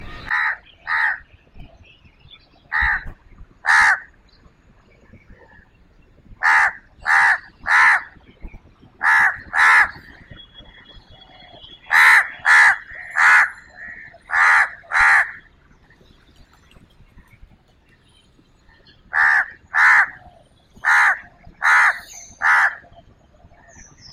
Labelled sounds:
House Crow (Corvus splendens)
- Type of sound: call
- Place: Calcutta, Tollygunge, India
- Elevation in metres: 15
- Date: 2011-11-29 5:45